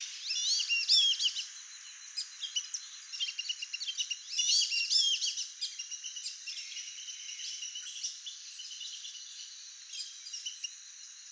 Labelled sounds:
Black-bellied Whistling Duck (Dendrocygna autumnalis)
- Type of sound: flight call
- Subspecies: fulgens
- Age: adult
- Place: UJAT Las Puertas, Centro, Tabasco, Mexico
- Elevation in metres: 10
- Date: 2023-11-15 06:55